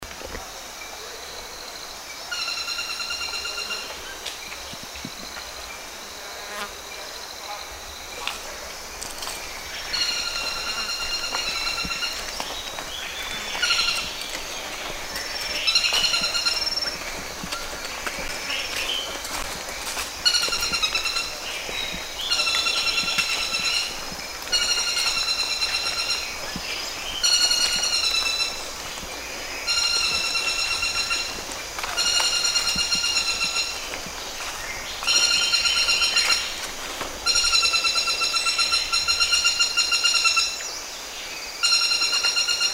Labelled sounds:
Greater Flameback (Chrysocolaptes guttacristatus)
- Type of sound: call
- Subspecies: guttacristatus
- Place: Nameri National Park, Assam, India
- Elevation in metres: 190
- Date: 2012-11-27 10:30
- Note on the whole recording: Two birds in mixed forest, quite low on the base of two trees surrounded by tall brush and scrub